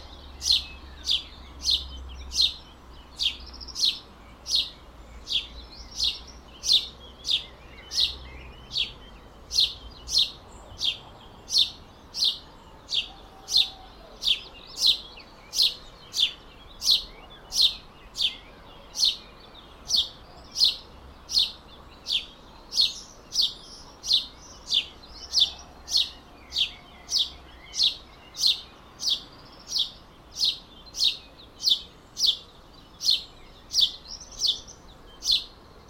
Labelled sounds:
House Sparrow (Passer domesticus)
- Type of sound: song